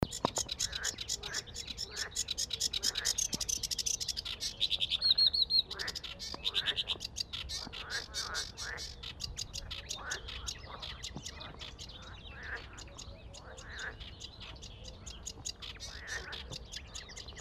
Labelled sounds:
Sedge Warbler (Acrocephalus schoenobaenus)
- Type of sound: song
- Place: Mykolaivs'kyi district, Lviv Oblast, Ukraine
- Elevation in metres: 240
- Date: 2019-05-24 11:00